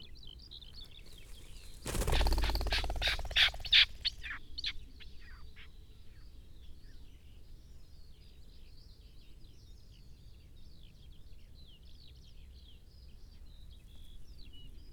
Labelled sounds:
Red-legged Partridge (Alectoris rufa)
- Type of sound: call, flight call
- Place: Ryedale District (near West Heslerton), North Yorkshire, England, United Kingdom
- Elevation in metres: 170
- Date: 2016-07-07 05:37